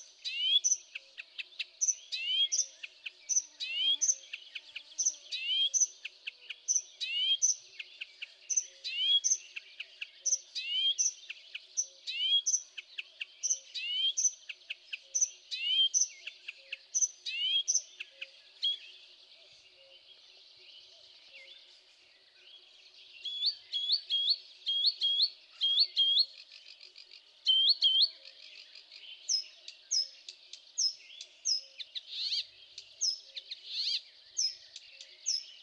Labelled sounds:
Blyth's Reed Warbler (Acrocephalus dumetorum)
- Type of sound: song